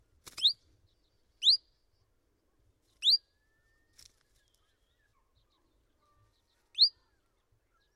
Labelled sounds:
Common Chiffchaff (Phylloscopus collybita)
- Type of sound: call
- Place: Straumsbukta SNI, Norway
- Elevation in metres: 10
- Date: 2013-09-22 10:00